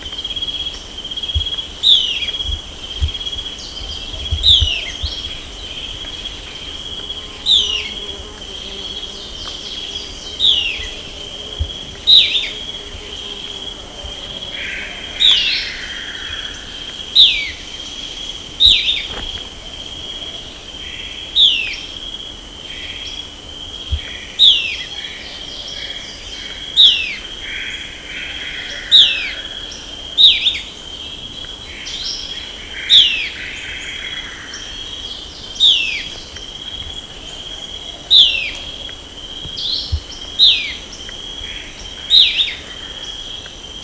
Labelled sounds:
Euler's Flycatcher (Lathrotriccus euleri)
- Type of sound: song
- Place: Noel Kempff Mercado National Park, La Laja, Bolivia
- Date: 2002-11-18 06:00
- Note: Perch height 3 m. Distance to mike: 8 m. response of playback of H2 songs. Habitat: . Ref: NKM09A